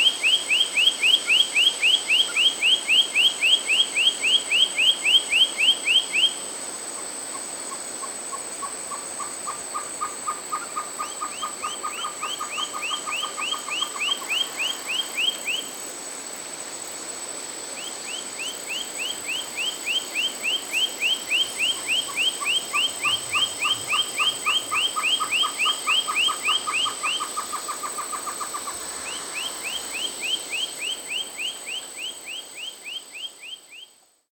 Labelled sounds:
Grey-chested Greenlet (Hylophilus semicinereus)
- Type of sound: song